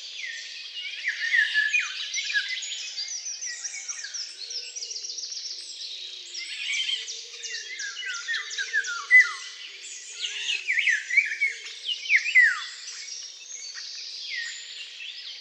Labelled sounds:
Eurasian Golden Oriole (Oriolus oriolus)